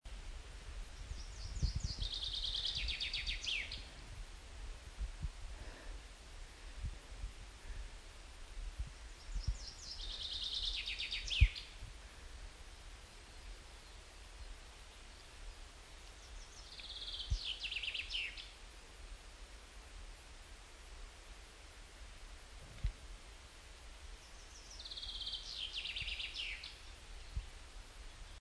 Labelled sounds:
Common Chaffinch (Fringilla coelebs)
- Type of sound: song
- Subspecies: coelebs
- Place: Shurdyn pass, Carpathians, Chernivtsi region, Ukraine
- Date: 2005-06-08 17:15